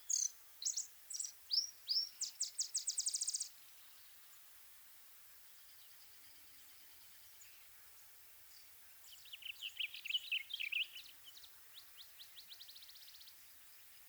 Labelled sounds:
Botteri's Sparrow (Peucaea botterii)